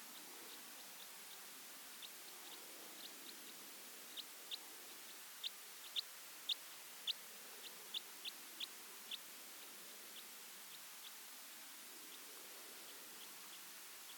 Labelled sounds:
Red Crossbill (Loxia curvirostra)
- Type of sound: flight call
- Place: De Zoom - Kalmthoutse Heide (near Kalmthout), Antwerpen, Vlaanderen, Belgium
- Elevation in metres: 20
- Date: 2019-10-17 00:00